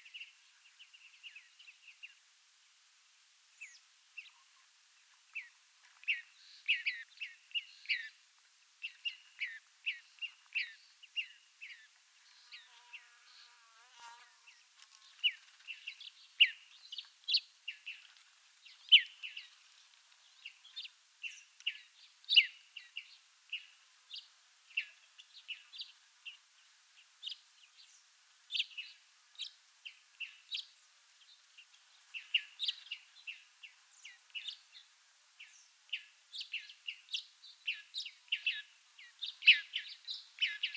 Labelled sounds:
Western Bluebird (Sialia mexicana)